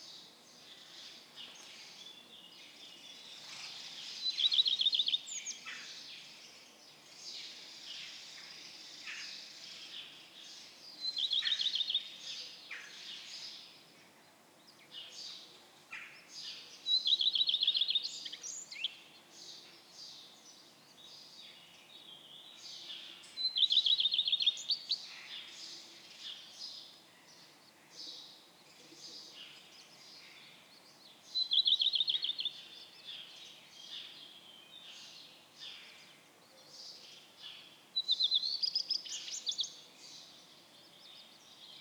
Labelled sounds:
Common Redstart (Phoenicurus phoenicurus)